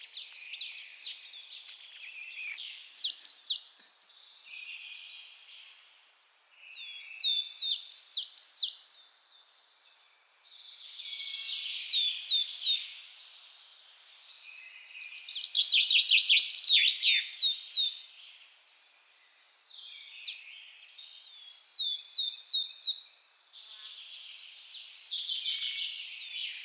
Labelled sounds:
Willow Tit (Poecile montanus)
- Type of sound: song